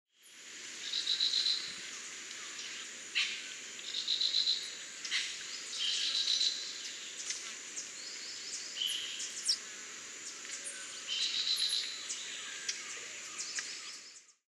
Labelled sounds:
Golden-sided Euphonia (Euphonia cayennensis)
- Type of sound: call
- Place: Mozeskreek area, W Suriname, Suriname
- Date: 2014-03-11 10:00